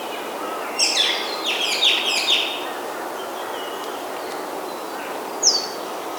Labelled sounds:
White-cheeked Honeyeater (Phylidonyris niger)
- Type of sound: call
- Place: Mooloolah River NP, Sippy Downs, Queensland, Australia
- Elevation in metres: 10
- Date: 2015-07-08 07:35